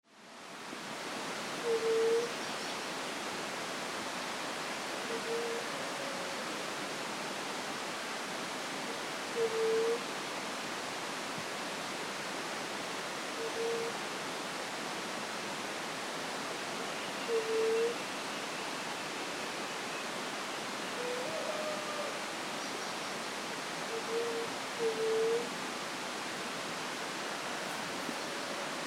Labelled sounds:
White-tipped Dove (Leptotila verreauxi)
- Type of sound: duet, song
- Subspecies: decolor
- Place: Hoya de Loja, Quebrada El Salado, Ecuador
- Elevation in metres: 2000
- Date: 2016-07-12 06:15